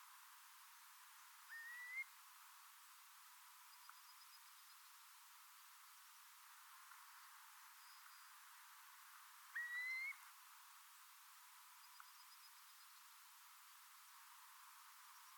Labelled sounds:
Eurasian Curlew (Numenius arquata)
- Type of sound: call, song
- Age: adult
- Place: Ger, Pyrénées-Atlantiques, Aquitaine, France
- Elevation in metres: 420
- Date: 2015-03-29 17:00